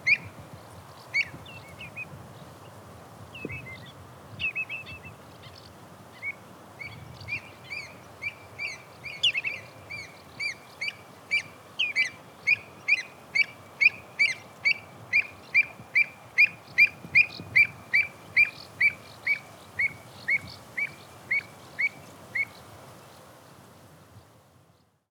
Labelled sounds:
Pied Avocet (Recurvirostra avosetta)